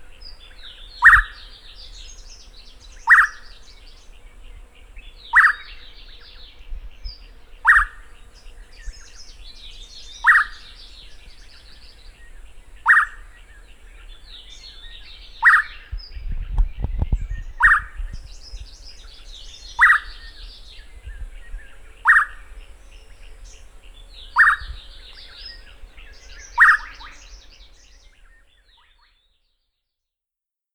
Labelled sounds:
Yellow-breasted Boubou (Laniarius atroflavus)
- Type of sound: song